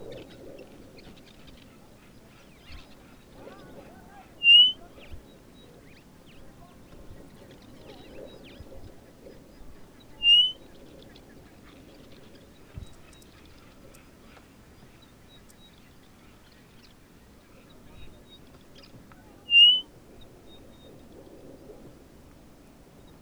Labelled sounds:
Cape Longclaw (Macronyx capensis)
- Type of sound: call